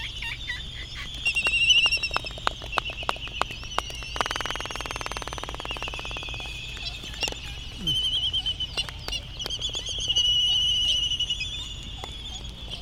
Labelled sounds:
Laysan Albatross (Phoebastria immutabilis)